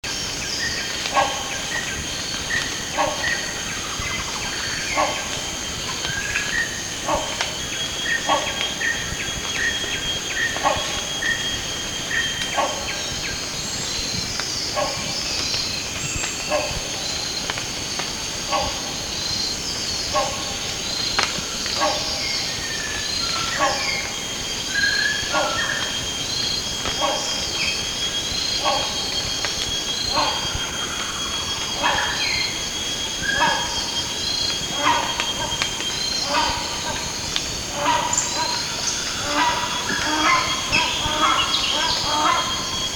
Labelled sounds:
Rhinoceros Hornbill (Buceros rhinoceros)
- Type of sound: call
- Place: Taman Negara National Park, Malaysia
- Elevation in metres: 80
- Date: 1984-04-30 10:00